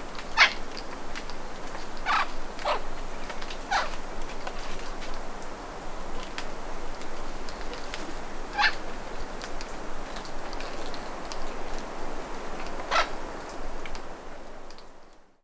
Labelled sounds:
Yellow-eared Parrot (Ognorhynchus icterotis)
- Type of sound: call